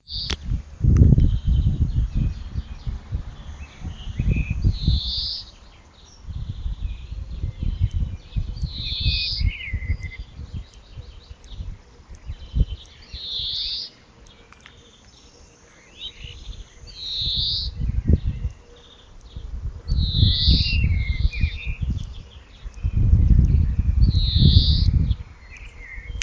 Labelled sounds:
European Greenfinch (Chloris chloris)
- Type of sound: call
- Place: Sint-Truiden, Limburg, Vlaanderen, Belgium
- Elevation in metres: 40
- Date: 2016-04-03 18:30